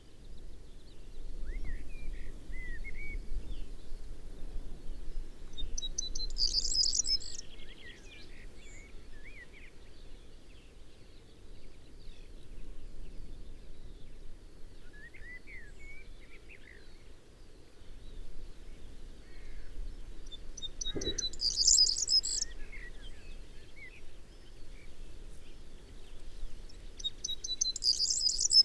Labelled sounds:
Corn Bunting (Emberiza calandra)
- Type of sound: song